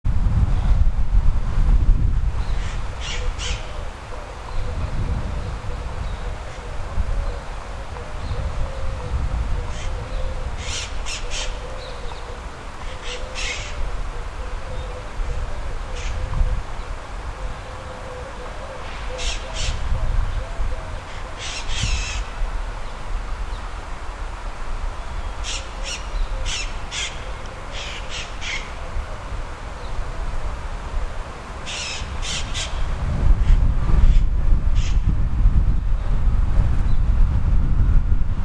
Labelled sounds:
Blue-crowned Parakeet (Thectocercus acuticaudatus)
- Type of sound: call
- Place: parque del alamillo, sevilla, andalucía, Spain
- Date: 2015-01-08
- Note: We saw three birds, posibly a pair and a young. An urban park with great hornamental trees and monuments. Vimos tres pájaros, seguramente una pareja adulta y un joven. Un parque urbano con enormes árboles hornamentales y monumentos